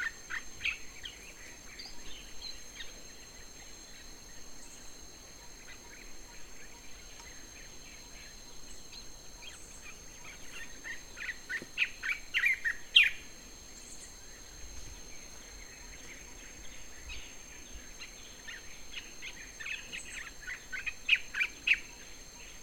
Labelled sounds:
Yellow-whiskered Greenbul (Eurillas latirostris)
- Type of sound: song